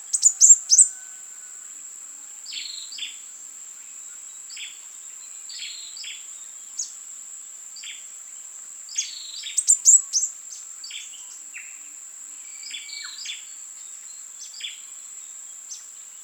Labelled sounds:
Crimson Sunbird (Aethopyga siparaja)
- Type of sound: song